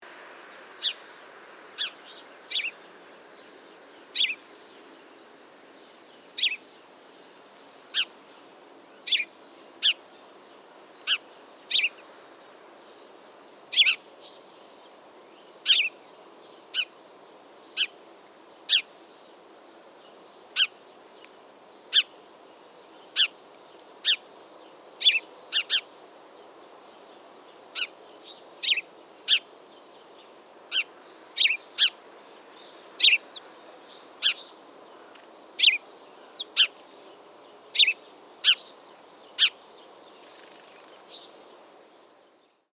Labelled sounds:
House Sparrow (Passer domesticus)
- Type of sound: call
- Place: Powderhorn Park, Minneapolis, Hennepin, Minnesota, United States
- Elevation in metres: 260
- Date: 2013-03-08 06:47
- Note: Two birds calling from a tree in back yard. The lower-pitched bird was a male; the gender of the higher-pitched one is unknown. Lightly filtered low frequencies for traffic noise. Recorded with homemade parabolic reflector and Olympus LS-10S